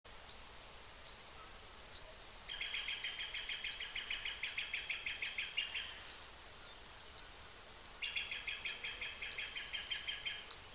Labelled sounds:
Iberian Green Woodpecker (Picus sharpei)
- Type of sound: call
- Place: embalse del gergal, sevilla, andalucía, Spain
- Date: 2016-03-14
- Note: Grabado en una mancha de pinar inserta en un gran bosque de eucalipto a la orilla de un embalse